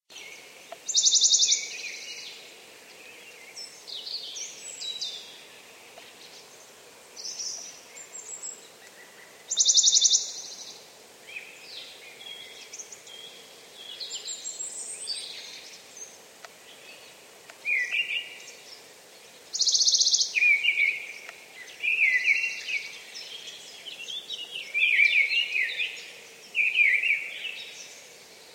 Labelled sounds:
Western Bonelli's Warbler (Phylloscopus bonelli)
- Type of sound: song
- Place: Quinçay, Vienne, Poitou-Charentes, France
- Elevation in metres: 140
- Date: 2010-04-10 10:00